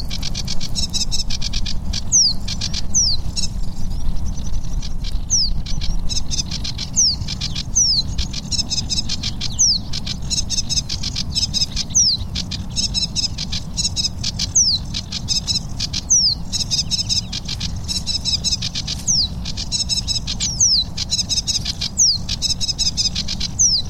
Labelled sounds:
Sedge Warbler (Acrocephalus schoenobaenus)
- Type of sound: song